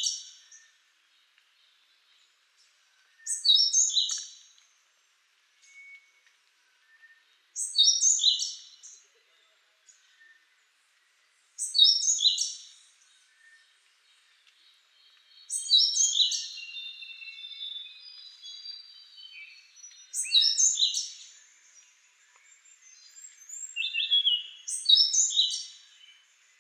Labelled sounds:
Orange-billed Nightingale-Thrush (Catharus aurantiirostris)
- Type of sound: song